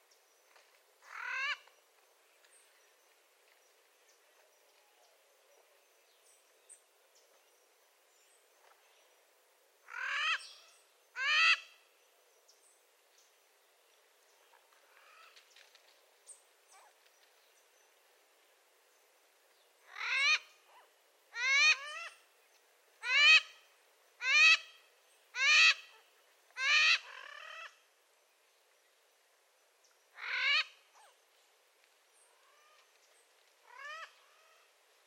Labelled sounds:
Black-billed Amazon (Amazona agilis)
- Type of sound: call
- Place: Ecclesdown Rd, Jamaica
- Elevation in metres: 300
- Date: 2016-03-09 14:30